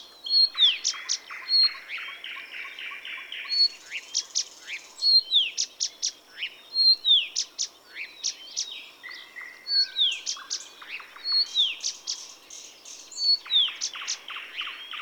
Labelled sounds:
Blyth's Reed Warbler (Acrocephalus dumetorum)